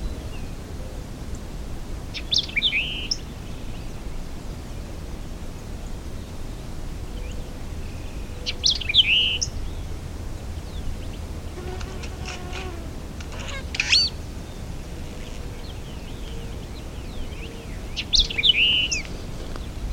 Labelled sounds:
White-eyed Vireo (Vireo griseus)
- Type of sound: song